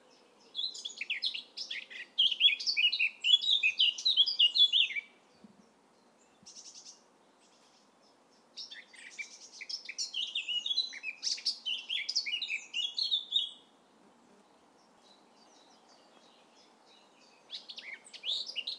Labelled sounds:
Eurasian Blackcap (Sylvia atricapilla)
- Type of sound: song
- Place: Basildon District (near Billericay), Essex, England, United Kingdom
- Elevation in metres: 60
- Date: 2016-07-10 06:30
- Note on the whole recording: Recorded in an area of scrub and small trees. This was one of very few birds singing this morning. Some noise reduction in the second half of the recording